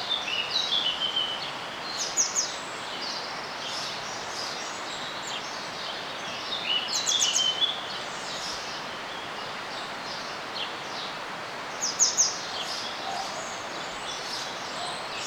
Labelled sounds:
Grey Wagtail (Motacilla cinerea)
- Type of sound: song